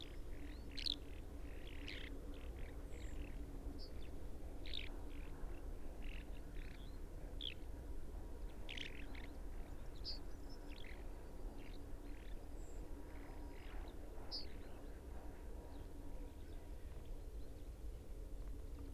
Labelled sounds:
Eurasian Skylark (Alauda arvensis)
- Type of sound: call, flight call
- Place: Ryedale District (near Helperthorpe), North Yorkshire, England, United Kingdom
- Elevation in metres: 80
- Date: 2017-07-31 07:41